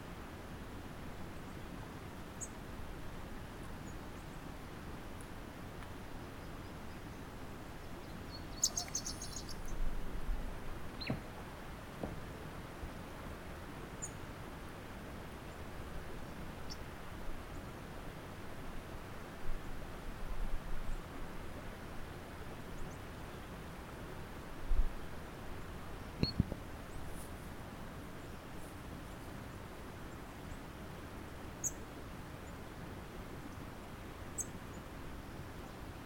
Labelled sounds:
Scarlet-tufted Sunbird (Nectarinia johnstoni)
- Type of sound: call, song
- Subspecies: dartmouthi
- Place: Rwenzori Mountains, Western Region, Uganda
- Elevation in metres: 3425
- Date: 2023-06-28 10:30